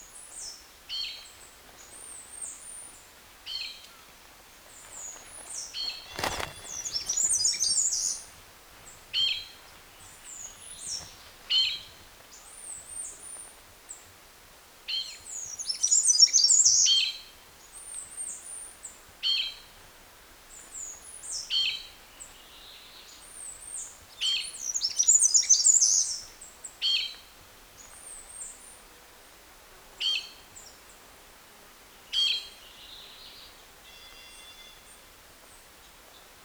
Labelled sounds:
Black-winged Parrot (Hapalopsittaca melanotis)
- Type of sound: call